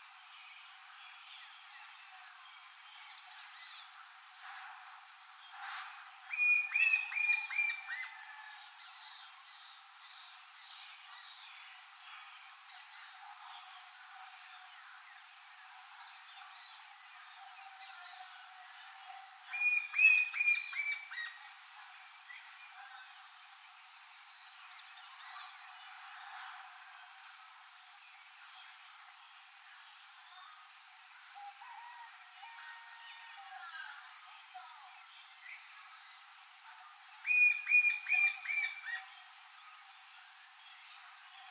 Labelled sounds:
Cream-colored Woodpecker (Celeus flavus)
- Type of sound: call